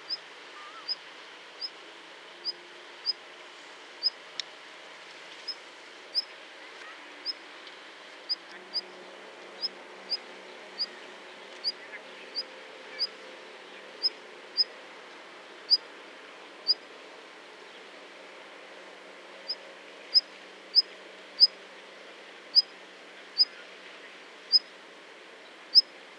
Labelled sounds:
Black Redstart (Phoenicurus ochruros)